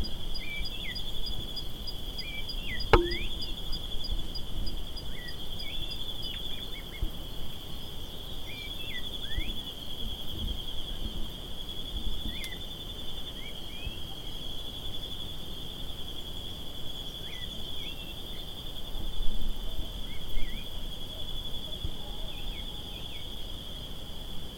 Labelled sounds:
Great Thrush (Turdus fuscater)
- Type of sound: call